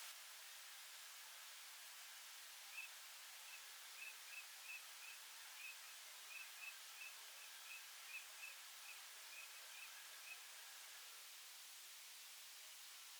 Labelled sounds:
Eurasian Teal (Anas crecca)
- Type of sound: nocturnal flight call
- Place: Tombeek Kerkstraat (near Overijse), Vlaams-Brabant, Vlaanderen, Belgium
- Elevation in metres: 50
- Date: 2021-03-01 01:30